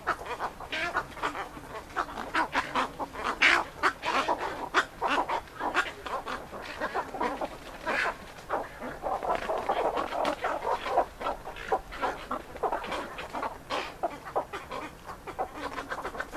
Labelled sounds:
Western Cattle Egret (Bubulcus ibis)
- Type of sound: call